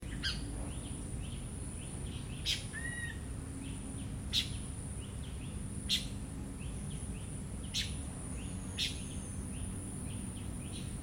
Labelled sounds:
Abbott's Babbler (Malacocincla abbotti)
- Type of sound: call
- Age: adult
- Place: Kuala Muda District (near Bedong), Kedah, Malaysia
- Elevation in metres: 0
- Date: 2021-11-04 13:00